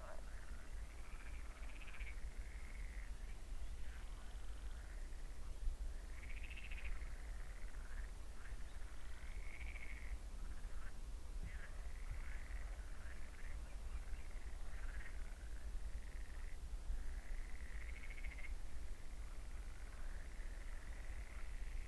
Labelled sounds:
Baillon's Crake (Zapornia pusilla)